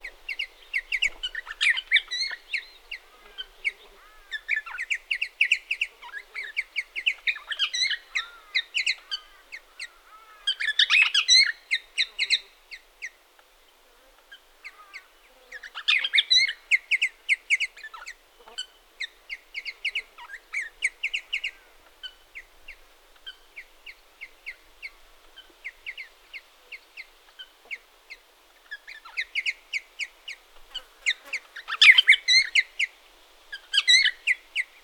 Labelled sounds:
Australian Ringneck (Barnardius zonarius)
- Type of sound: call
- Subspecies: barnardi
- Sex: female, male
- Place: Bowra Station, near Cunnamulla, Queensland, Australia
- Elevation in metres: 200
- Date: 2016-09-04 14:00
- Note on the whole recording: Male and female inspecting a potential nesting hollow